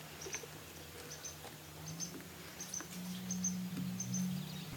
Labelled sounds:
Spotted Tody-Flycatcher (Todirostrum maculatum)
- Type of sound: call
- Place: Condomínio Tucunaré, Sinop-Mato Grosso, Brazil
- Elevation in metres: 320
- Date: 2022-09-17 16:27